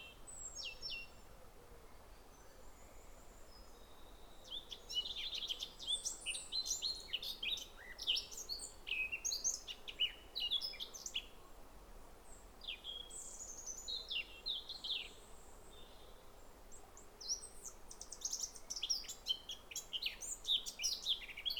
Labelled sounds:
Eurasian Blackcap (Sylvia atricapilla)
- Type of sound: song